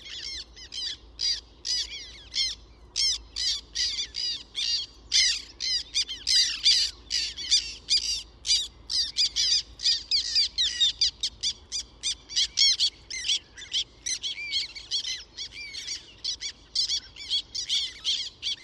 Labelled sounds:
Black Tern (Chlidonias niger)
- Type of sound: flight call